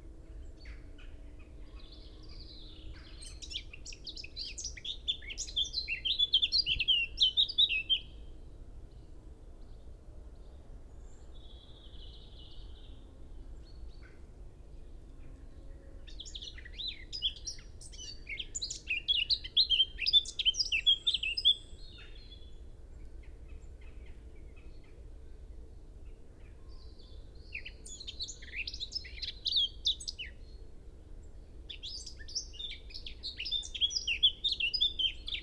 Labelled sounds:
Eurasian Blackcap (Sylvia atricapilla)
- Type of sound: song